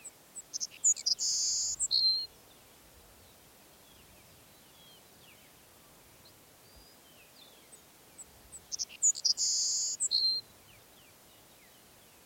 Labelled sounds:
Savannah Sparrow (Passerculus sandwichensis)
- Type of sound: song